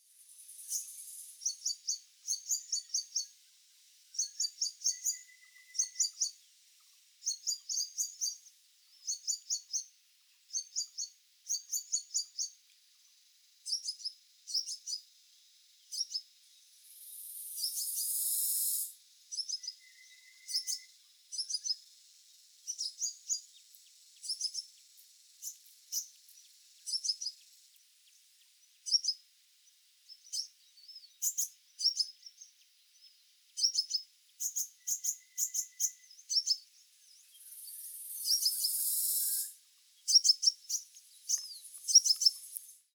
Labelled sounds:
Crimson Sunbird (Aethopyga siparaja)
- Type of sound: call
- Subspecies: mangini
- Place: Tad Thong, Luang Prabang, Laos
- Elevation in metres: 440
- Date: 2023-04-14 08:00
- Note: 2-3 birds calling while feeding